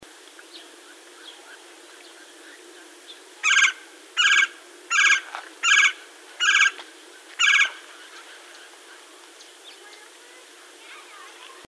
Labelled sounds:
Gila Woodpecker (Melanerpes uropygialis)
- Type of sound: call, song
- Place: Arizona Sonoran Desert Museum, Pima Co., Arizona, United States
- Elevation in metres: 800
- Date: 1990-07-02
- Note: Natural song from a bird in Sonoran desert thorn scrub on museum grounds, with another giving calls in background